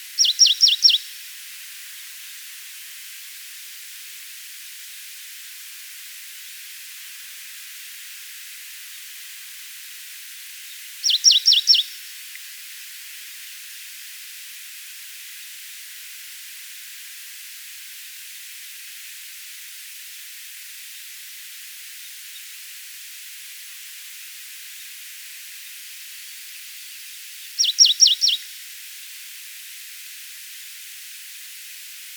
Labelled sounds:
Dusky Warbler (Phylloscopus fuscatus)
- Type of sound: song
- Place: Baikal Ringing Station, Tankhoy, Irkutsk, Russian Federation
- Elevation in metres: 440
- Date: 2018-06-09 07:09